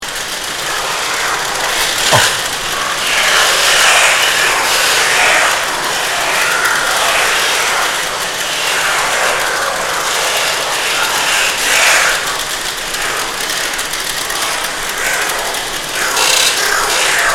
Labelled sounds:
Oilbird (Steatornis caripensis)
- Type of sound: call, echolocation clicks
- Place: Shaime, Zamora-Chinchipe, Ecuador
- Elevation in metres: 960
- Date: 2007-12-25 10:20
- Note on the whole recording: from about 25 birds in a small cave